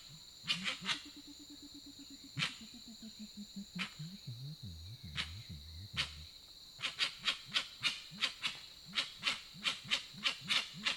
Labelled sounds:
Grey-winged Trumpeter (Psophia crepitans)